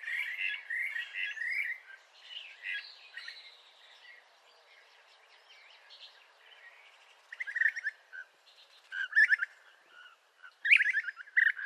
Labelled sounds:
Brown-crested Flycatcher (Myiarchus tyrannulus)
- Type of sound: call